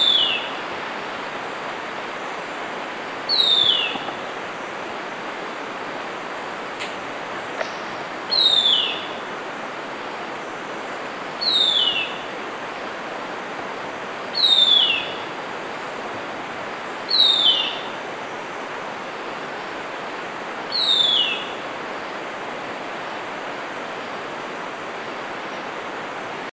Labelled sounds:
Black-faced Hawk (Leucopternis melanops)
- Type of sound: song